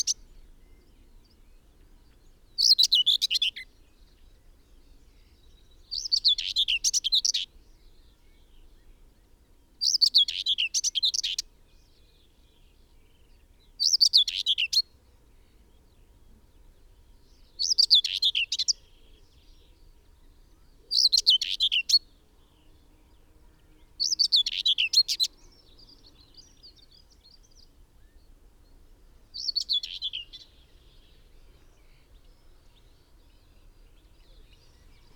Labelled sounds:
Common Whitethroat (Curruca communis)
- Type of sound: song
- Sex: male
- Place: Ryedale District (near Helperthorpe), North Yorkshire, England, United Kingdom
- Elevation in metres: 80
- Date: 2014-05-06 06:50